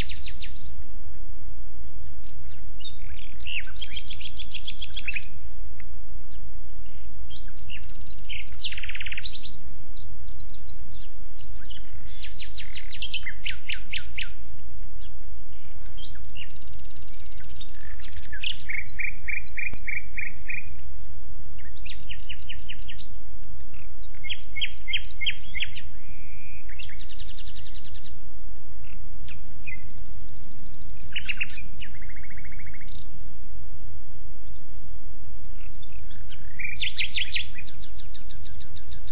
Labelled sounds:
Common Nightingale (Luscinia megarhynchos)
- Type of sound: song